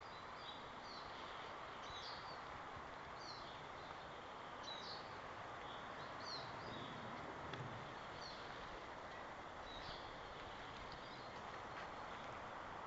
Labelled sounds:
Eurasian Siskin (Spinus spinus)
- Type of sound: call
- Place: Gornomariyskiy rayon, Mari El Republic, Russian Federation
- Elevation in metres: 80
- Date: 2013-04-29 18:30